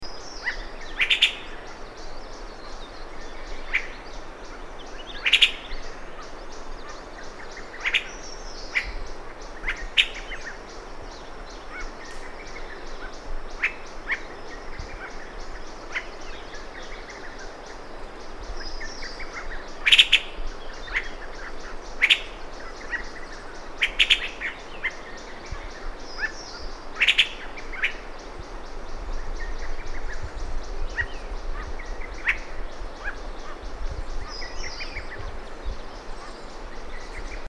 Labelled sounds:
Barred Laughingthrush (Ianthocincla lunulata)
- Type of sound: call
- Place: Tang Jia He Nature Reserve, Sichuan c2100m, China
- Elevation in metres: 2400
- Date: 2012-06-17 10:20
- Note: A pair with at least one fledged young, caling from bushes within dense extensive bamboo understorey. Same birds as on XC104948